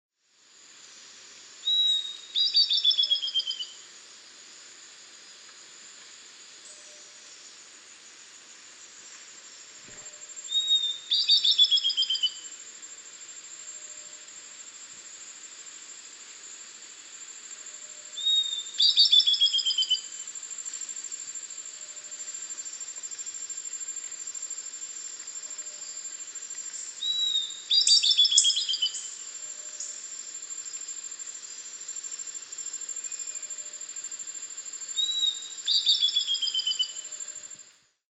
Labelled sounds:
Southern Beardless Tyrannulet (Camptostoma obsoletum)
- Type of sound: song
- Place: Brownsberg, Brokopondo, Suriname
- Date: 2014-03-18 10:00